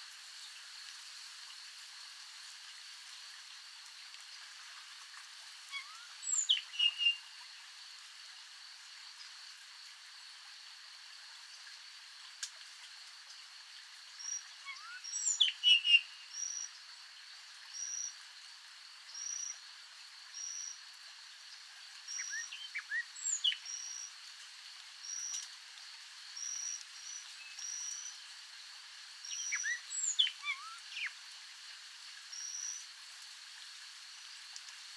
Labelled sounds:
Blue Mockingbird (Melanotis caerulescens)
- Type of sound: song